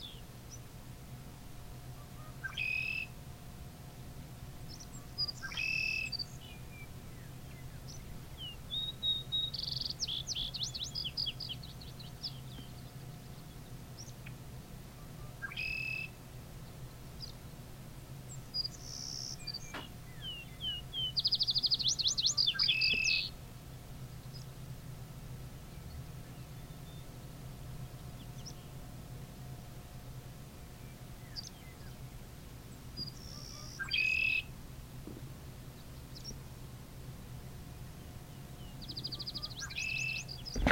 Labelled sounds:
Vesper Sparrow (Pooecetes gramineus)
- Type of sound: song